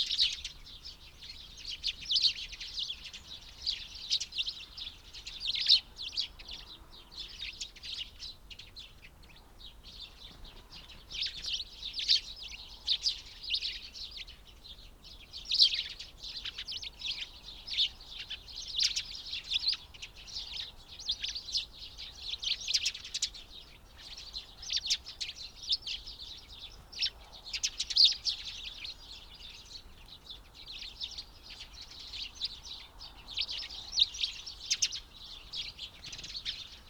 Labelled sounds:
Eurasian Tree Sparrow (Passer montanus)
- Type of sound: call